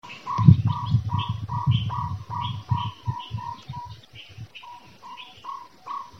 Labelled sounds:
Jungle Owlet (Glaucidium radiatum)
- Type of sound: call
- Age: adult
- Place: Tansa, Maharashtra, India
- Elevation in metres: 500
- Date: 2020-02-02 14:00